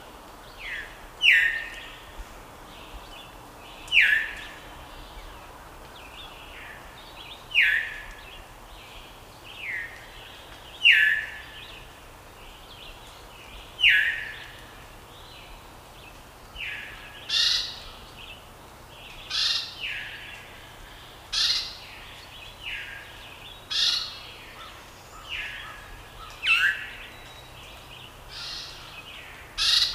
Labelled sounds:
Veery (Catharus fuscescens)
- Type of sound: call